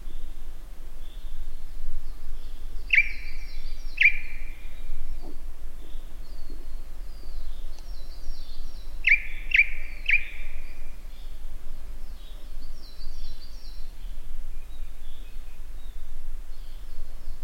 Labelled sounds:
Ring Ouzel (Turdus torquatus)
- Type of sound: song